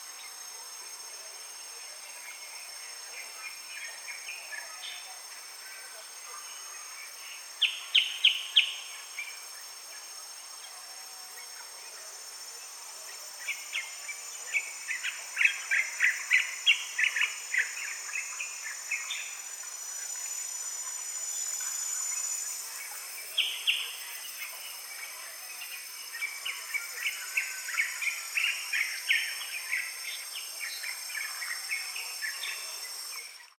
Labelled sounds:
Yellow-whiskered Greenbul (Eurillas latirostris)